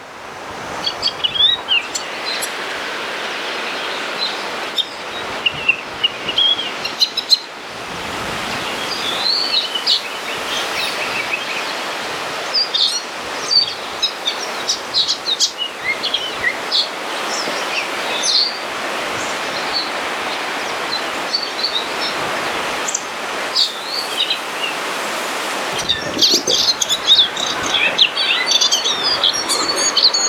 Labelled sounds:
Icterine Warbler (Hippolais icterina)
- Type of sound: call
- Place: Klerksdorp, Southern DC, North West, South Africa
- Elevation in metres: 1400
- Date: 2018-01-03 08:30
- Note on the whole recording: Wind was blowing very strongly between branches of tree bird was in. In well developed garden on farm